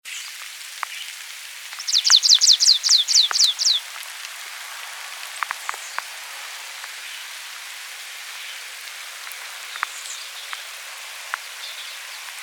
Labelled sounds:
Stripe-tailed Yellow Finch (Sicalis citrina)
- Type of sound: song
- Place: Pai Inacio area, Bahia, Brazil
- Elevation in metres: 750
- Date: 2013-01-23 15:00
- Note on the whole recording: Response to playback from a male perched about 3m up in spindly tree growing on basalt/granite slab otherwise covered with light groundcover of bromeliads, cacti, orchids, grass, small palms and stunted shrubs. Light rain falling